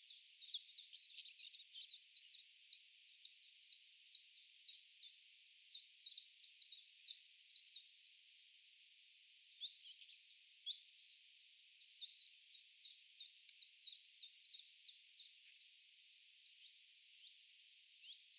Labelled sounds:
Common Chiffchaff (Phylloscopus collybita)